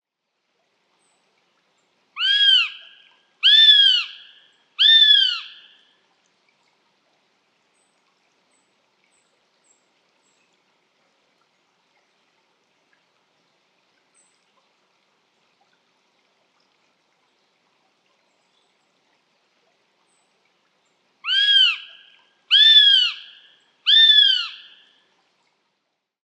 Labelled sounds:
Northern Goshawk (Accipiter gentilis)
- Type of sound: begging call
- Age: juvenile
- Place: Kåddis, Umeå, Västerbottens län, Sweden
- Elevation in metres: 60
- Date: 2023-07-20 07:00